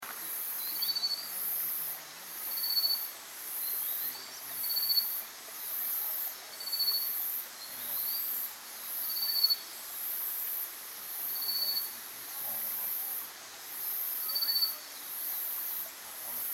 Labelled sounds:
Rufous-faced Warbler (Abroscopus albogularis)
- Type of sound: song
- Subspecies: fulvifacies
- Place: hills west of Dujiangyan, Sichuan, China
- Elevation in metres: 800
- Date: 2014-07-13 10:30
- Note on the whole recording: Unseen bird singing from trees along trail. Noise from stream in background. Recorded with internal microphone of Edirol R09-HR